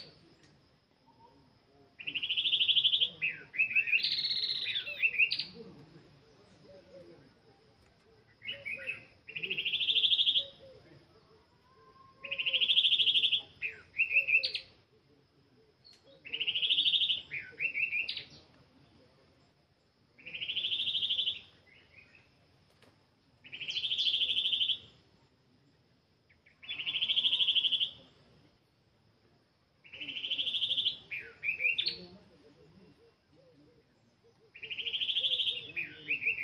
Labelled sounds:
Grey-capped Warbler (Eminia lepida)
- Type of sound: song